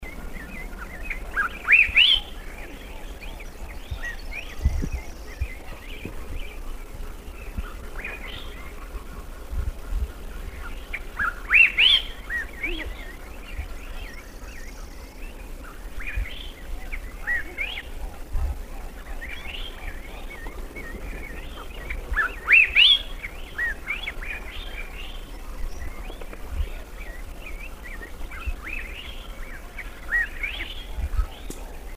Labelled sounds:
Yellow-throated Greenbul (Arizelocichla chlorigula)
- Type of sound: song
- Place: Ndundulu, Udzungwa Mts, Iringa Region, Tanzania
- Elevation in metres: 1800
- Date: 2011-10-29 06:39